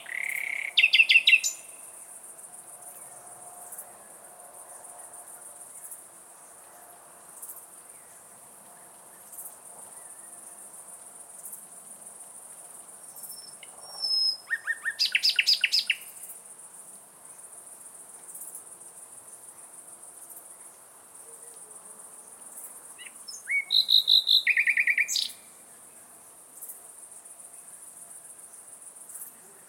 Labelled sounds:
Common Nightingale (Luscinia megarhynchos)
- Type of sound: song